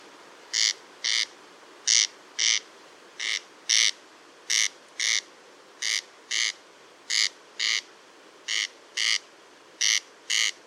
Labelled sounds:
Corn Crake (Crex crex)
- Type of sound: song
- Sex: male
- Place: Lierne, Trøndelag, Norway
- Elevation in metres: 340
- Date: 2020-06-17 00:25